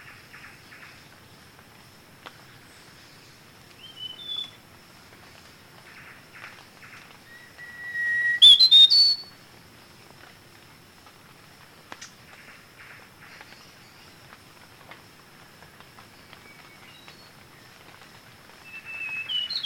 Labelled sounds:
Shade Bush Warbler (Horornis parens)